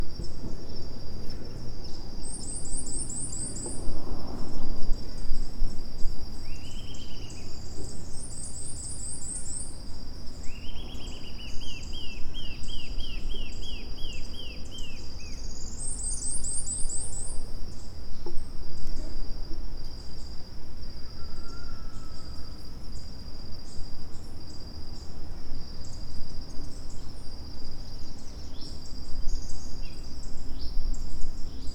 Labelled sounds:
Fawn-breasted Tanager (Pipraeidea melanonota)
- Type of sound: song
- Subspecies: melanonota
- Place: Candelaria, Misiones, Argentina
- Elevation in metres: 300
- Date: 2015-05-23 09:30
- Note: Un individuo vocalizando desde borde de selva en estrato alto. Parque Provincial Profundidad, sur de Misiones, Arg